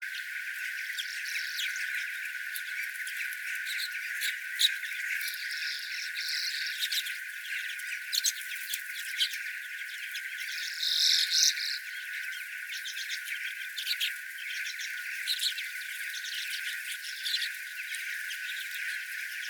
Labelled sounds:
Arctic Redpoll (Acanthis hornemanni)
- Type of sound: call, flight call, song
- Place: Cheboksary, gorod Cheboksary, Chuvash Republic, Russian Federation
- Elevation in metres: 150
- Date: 2014-04-01 09:00